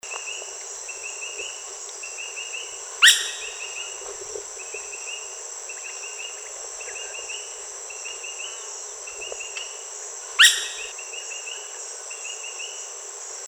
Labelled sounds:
Guianan Red Cotinga (Phoenicircus carnifex)
- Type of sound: call
- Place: ZF2 km 34, 80km north of Manaus, Brazil
- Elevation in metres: 110
- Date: 2012-06-05 09:30